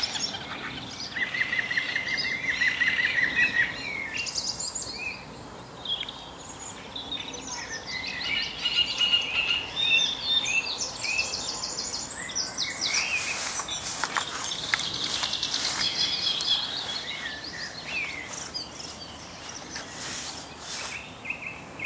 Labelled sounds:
European Green Woodpecker (Picus viridis)
- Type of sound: call